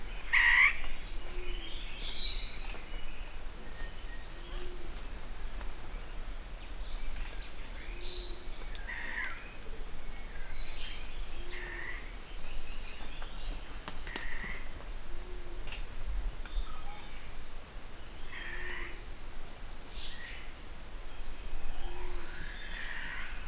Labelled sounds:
Ruddy Foliage-gleaner (Clibanornis rubiginosus)
- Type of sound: song
- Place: Distrito Metropolitano de Quito, Pichincha, Parroquia Nanegalito, Nueva Granada, Hacienda Los Yumbos, Ecuador
- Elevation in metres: 1600
- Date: 2023-09-10 06:36